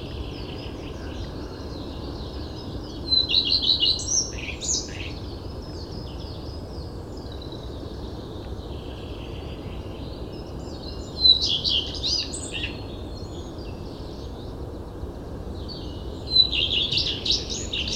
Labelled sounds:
Common Redstart (Phoenicurus phoenicurus)
- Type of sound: song